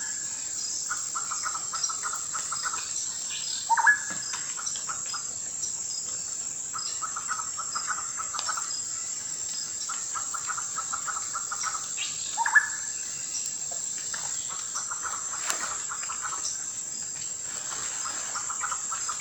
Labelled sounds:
Song Wren (Cyphorhinus phaeocephalus)
- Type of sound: song